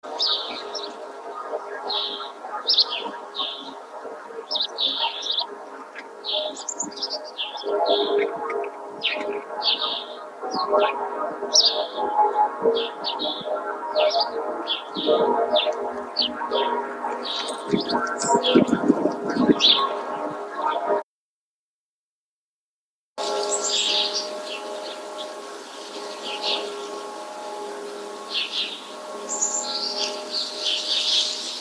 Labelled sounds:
House Sparrow (Passer domesticus)
- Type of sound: call, song
- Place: Augsburg, Vogelmauer 13, Germany
- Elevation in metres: 480
- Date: 2018-01-01 10:30
- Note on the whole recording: at my balcony -....birds in gardens of neighbors ... city habitat - sound was trapped for 2 1/2 hours -- [NO!! BIRD SEEN!] -{new years day!}